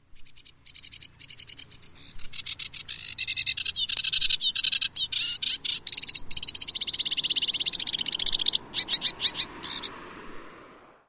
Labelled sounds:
Sedge Warbler (Acrocephalus schoenobaenus)
- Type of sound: song
- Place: Dombes swamp, France
- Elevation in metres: 280
- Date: 2012-05-01 14:45